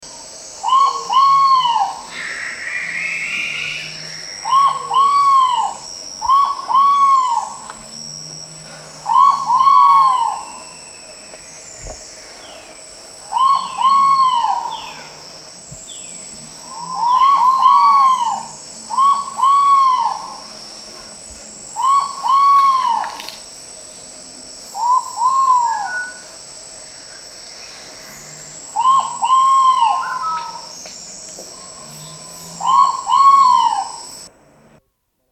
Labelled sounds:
Ivory-breasted Pitta (Pitta maxima)
- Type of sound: song
- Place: Indonesia Kali Batu Putih, Halmahera, Indonesia
- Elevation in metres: 90
- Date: 1989-07-15 07:00